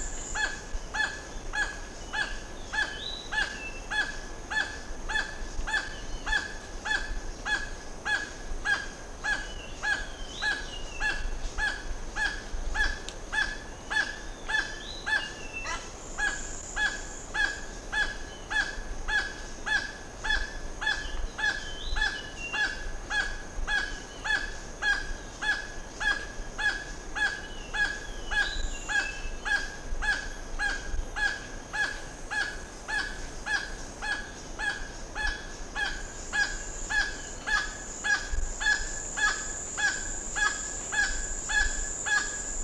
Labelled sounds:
Crimson-rumped Toucanet (Aulacorhynchus haematopygus)
- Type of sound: song